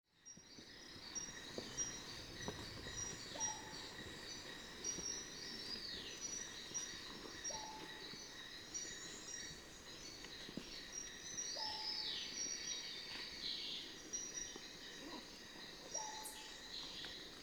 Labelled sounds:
Rufous-headed Ground Roller (Atelornis crossleyi)
- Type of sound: song
- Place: Ranomafana trail, Ranomafana NP, Fianarantsoa Prov., Madagascar
- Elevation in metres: 1000
- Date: 2015-11-01 17:33